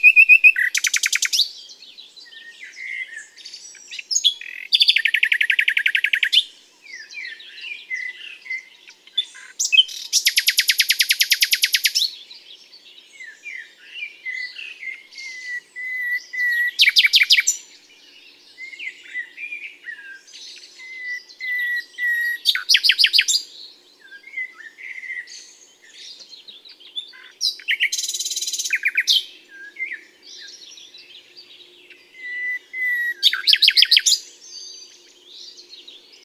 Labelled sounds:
Common Nightingale (Luscinia megarhynchos)
- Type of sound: song